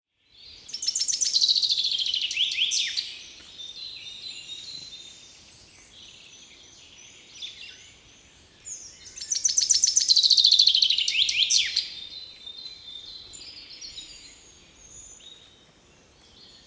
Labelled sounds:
Common Chaffinch (Fringilla coelebs)
- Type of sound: song
- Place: Pidhirne, Irshavs'kyi district, Zakarpattia Oblast, Ukraine
- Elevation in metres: 850
- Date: 2023-05-05 09:15